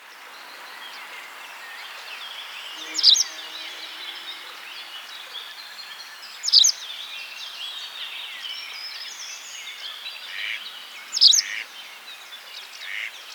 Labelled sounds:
White Wagtail (Motacilla alba)
- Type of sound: call
- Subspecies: alba
- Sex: male
- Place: Cudrefin, Broye-Vully, Vaud, Switzerland
- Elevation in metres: 440
- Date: 2016-05-27 11:00